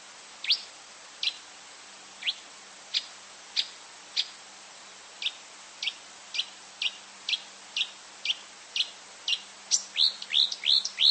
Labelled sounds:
Marsh Warbler (Acrocephalus palustris)
- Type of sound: song